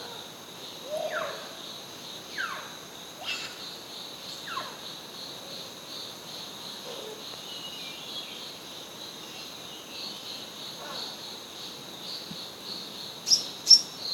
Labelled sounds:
Swinhoe's Pheasant (Lophura swinhoii)
- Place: Taiwan, Taichung City
- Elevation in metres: 1100
- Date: 2021-09-11 06:30